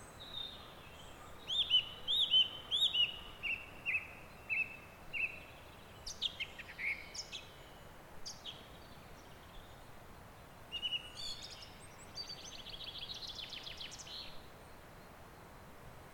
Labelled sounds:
Song Thrush (Turdus philomelos)
- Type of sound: song